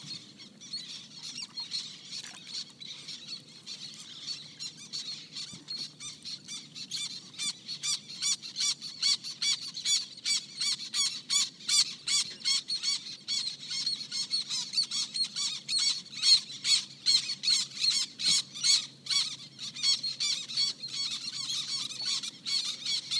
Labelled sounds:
Black Tern (Chlidonias niger)
- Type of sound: alarm call
- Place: Koshkonong (near Milton), Rock County, Wisconsin, United States
- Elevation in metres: 240
- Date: 2015-07-10 09:30
- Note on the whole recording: a colony of Black Terns encountered by kayak with both adults and juveniles calling around kayak from in flight